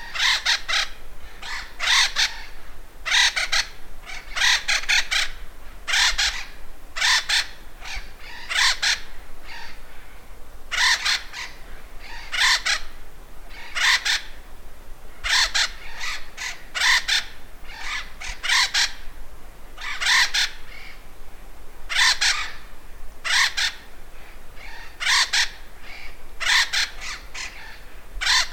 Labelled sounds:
Acorn Woodpecker (Melanerpes formicivorus)
- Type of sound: call